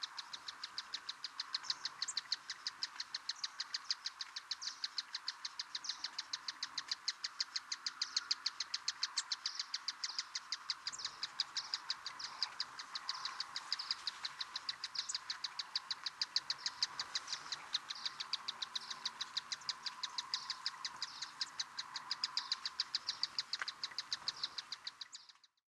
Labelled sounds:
Puna Canastero (Asthenes sclateri)
- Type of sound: call